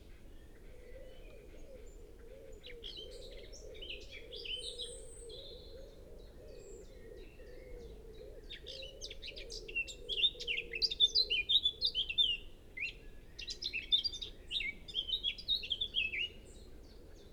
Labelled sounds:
Eurasian Blackcap (Sylvia atricapilla)
- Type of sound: song